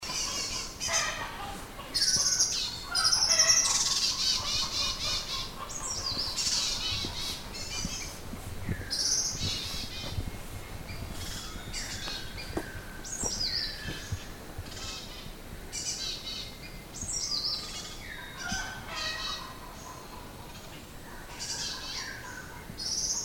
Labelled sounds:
White-bellied Erpornis (Erpornis zantholeuca)
- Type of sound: call
- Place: Jianfengling, Hainan Sheng, China
- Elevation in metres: 900
- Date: 2022-01-14 08:00